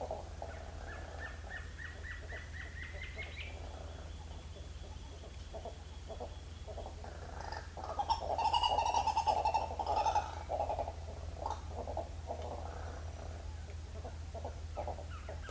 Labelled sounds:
Green Ibis (Mesembrinibis cayennensis)
- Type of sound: song